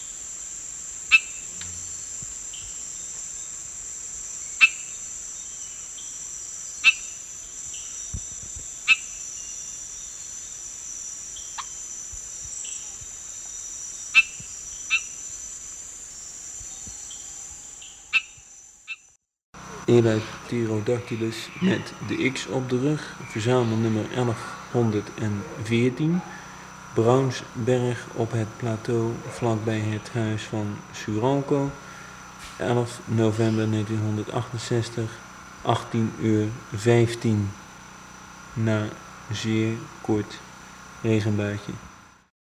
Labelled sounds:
Pristimantis chiastonotus